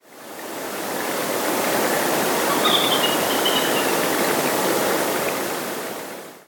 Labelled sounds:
Common Moorhen (Gallinula chloropus)
- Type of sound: flight call
- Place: Hägendorf, Olten, Solothurn, Switzerland
- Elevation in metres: 500
- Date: 2017-04-07 03:17